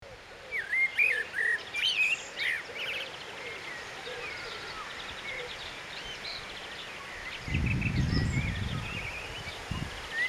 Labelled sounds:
Common Blackbird (Turdus merula)
- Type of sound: song
- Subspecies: merula
- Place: Toky, Pidvolochys'kyi district, Ternopil's'ka oblast, Ukraine
- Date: 2017-05-31 20:34